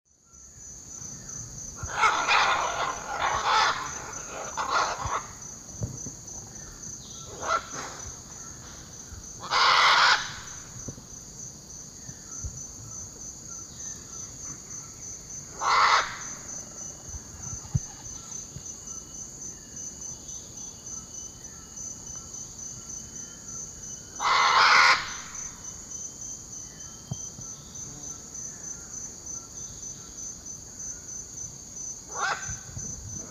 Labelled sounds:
Scarlet Macaw (Ara macao)
- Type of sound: call
- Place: Sucumbíos: 'La Selva Jungle Lodge', n bank Río Napo, Ecuador
- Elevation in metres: 220
- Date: 1994-10-28
- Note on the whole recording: Moore et al. 2013: Bird Sounds of Ecuador DVD Perched pair